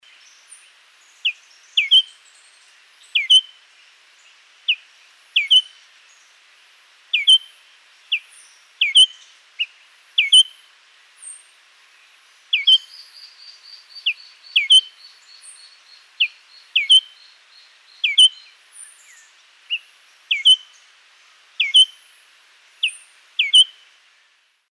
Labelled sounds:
Ruby-crowned Tanager (Tachyphonus coronatus)
- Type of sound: song
- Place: Parque do Zizo, Sao Paulo state, Brazil
- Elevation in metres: 650
- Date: 2006-02-04 07:30
- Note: Open area in humid forest. Male singing on top of a small tree